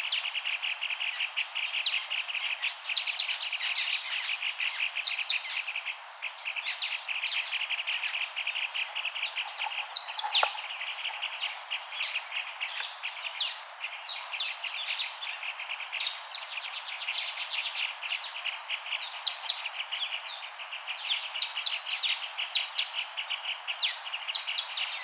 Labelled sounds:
Mountain Bulbul (Ixos mcclellandii)
- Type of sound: song